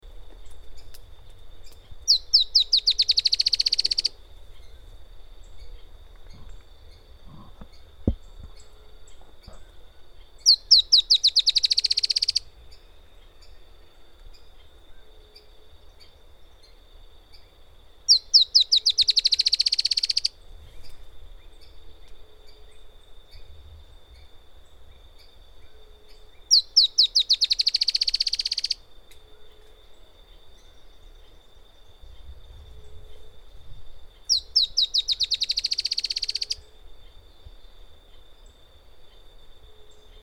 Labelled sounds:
Dusky-tailed Antbird (Drymophila malura)
- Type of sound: song
- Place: Forestal Belga (Cruce Caballero), San Pedro, Misiones, Argentina
- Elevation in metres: 420
- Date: 2019-10-21 10:00